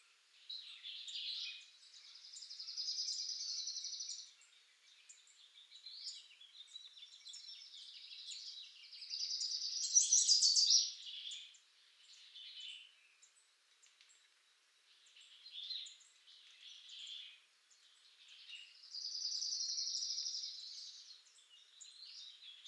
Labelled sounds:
American Yellow Warbler (Setophaga aestiva)
- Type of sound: song